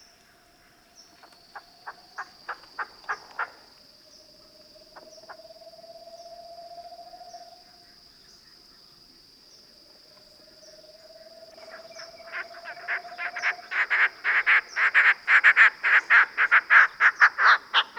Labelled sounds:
Imperial Snipe (Gallinago imperialis)
- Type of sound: roding